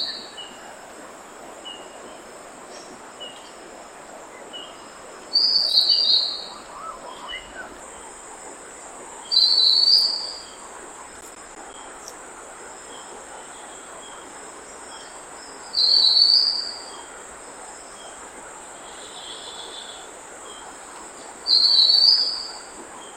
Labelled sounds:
Grey-headed Canary-flycatcher (Culicicapa ceylonensis)
- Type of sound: song